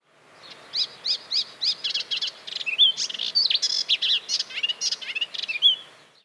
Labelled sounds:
Melodious Warbler (Hippolais polyglotta)
- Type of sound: song
- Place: Soral, Genève, Genève, Switzerland
- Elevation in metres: 440
- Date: 2019-06-25 11:55